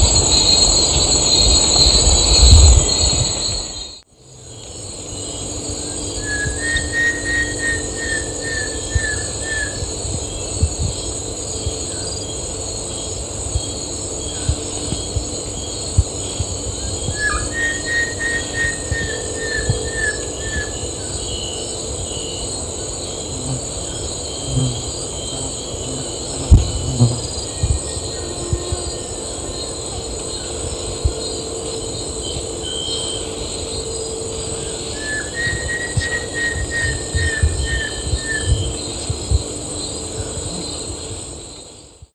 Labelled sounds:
Streak-chested Antpitta (Hylopezus perspicillatus)